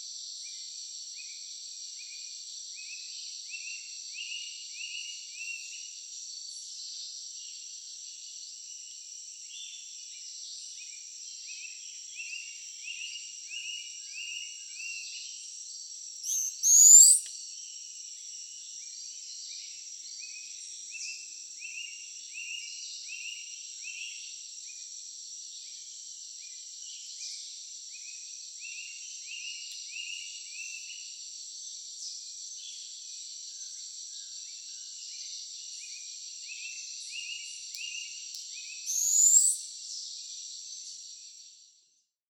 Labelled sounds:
Eye-ringed Flatbill (Rhynchocyclus brevirostris)
- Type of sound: call